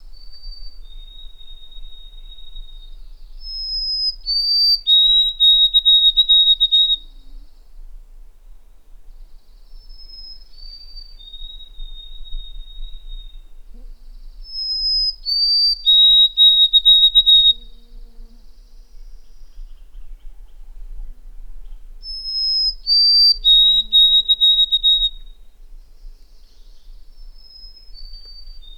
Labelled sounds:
White-throated Sparrow (Zonotrichia albicollis)
- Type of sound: song
- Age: adult
- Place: Beauvais Lake Provincial Park, Alberta, Canada
- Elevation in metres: 1400
- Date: 2018-06-29 07:45